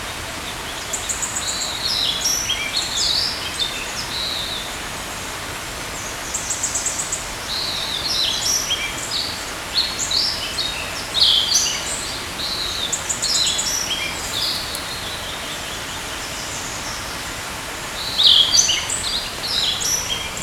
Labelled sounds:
Red-headed Tanager (Piranga erythrocephala)
- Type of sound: call
- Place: Arroyo Hondo, Km 260 on Carretera 16 west of Yécora, Sonora, Mexico
- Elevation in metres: 1700
- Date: 2022-08-09 09:00